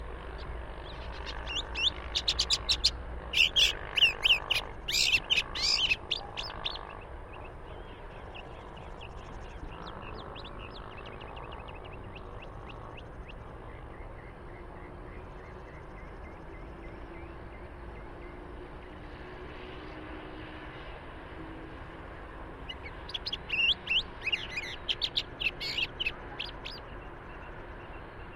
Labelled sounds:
Curve-billed Thrasher (Toxostoma curvirostre)
- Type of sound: song
- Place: Tamux, Ciudad Victoria, Ciudad Victoria, Tamaulipas, Mexico
- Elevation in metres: 320
- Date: 2016-03-30 16:30